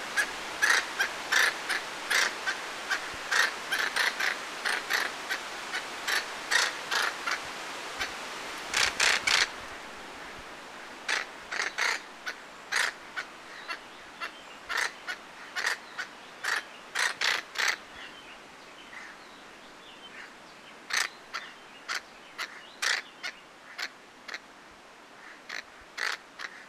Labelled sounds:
Blue-banded Toucanet (Aulacorhynchus coeruleicinctis)
- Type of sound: contact call